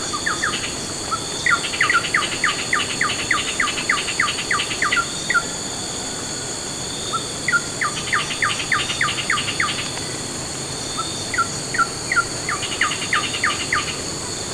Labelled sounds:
Bold-striped Tit-Babbler (Mixornis bornensis)
- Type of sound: call